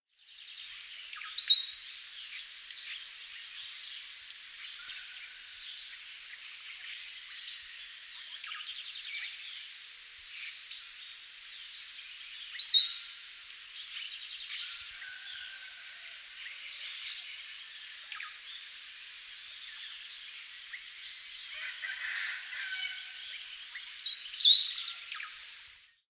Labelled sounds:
Forest Elaenia (Myiopagis gaimardii)